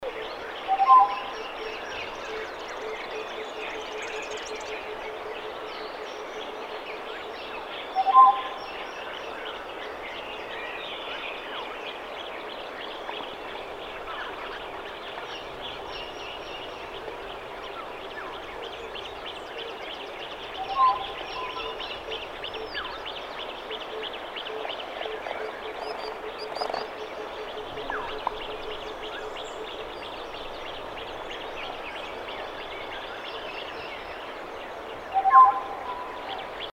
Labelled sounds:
Tropical Boubou (Laniarius major)
- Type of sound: song
- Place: Kirinyaga County, Kenya
- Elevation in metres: 2100
- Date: 2018-11-14 06:17